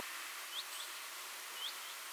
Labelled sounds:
Willow Warbler (Phylloscopus trochilus)
- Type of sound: flight call, nocturnal flight call
- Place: Solsonès (near Solsona), Lleida, Catalunya, Spain
- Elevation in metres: 700
- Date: 2020-10-06 07:00
- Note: Recorded using OIympus DM901 set up for NOCMIG night recording. Suburban habitat with groves and some fields